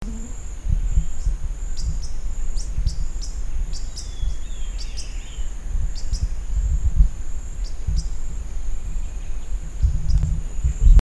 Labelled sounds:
Magpie Tanager (Cissopis leverianus)
- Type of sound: flight call
- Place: Ramal Seringal Cachoeira, Xapuri, Acre, Brazil
- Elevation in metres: 260
- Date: 2013-06-23 08:00